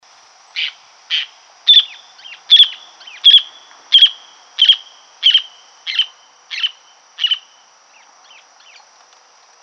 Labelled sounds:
Orange-breasted Thornbird (Phacellodomus ferrugineigula)
- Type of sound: song
- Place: Parque Estadual Intervales, SP, Brazil
- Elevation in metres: 850
- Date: 2005-06-03 16:00